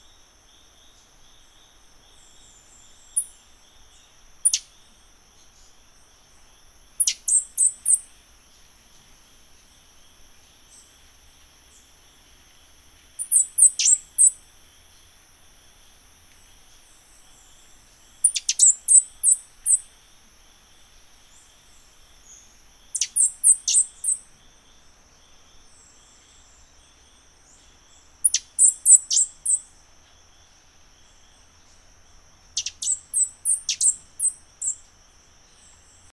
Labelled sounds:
Fulvous-crested Tanager (Tachyphonus surinamus)
- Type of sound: call